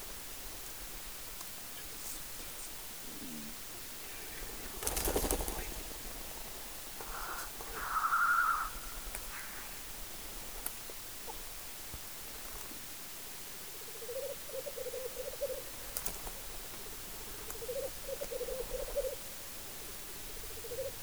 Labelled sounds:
Black Grouse (Lyrurus tetrix)
- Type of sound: song